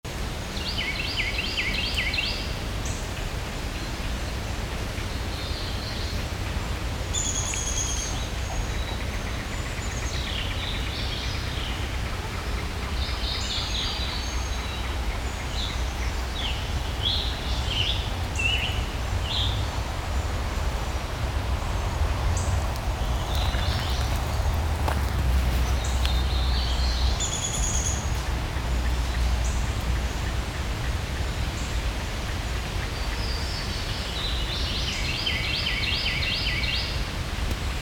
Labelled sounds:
Carolina Wren (Thryothorus ludovicianus)
- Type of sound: song
- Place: Fountain Inn, Greenville County, South Carolina, United States
- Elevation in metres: 200
- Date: 2018-06-04 17:00
- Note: In a deep forest of mature hardwoods, next to a river. I am most interested in the bird singing at the beginning and end of this recording. Additionally there is a Red-eyed Vireo (between 15 and 20 seconds). A hooded warbler singing a couple of times (10 sec for example). There is a second unknown bird at 7 and 27 seconds that is a high frequency descending trill. A third unknown bird with a lower faster descending trill at 10 seconds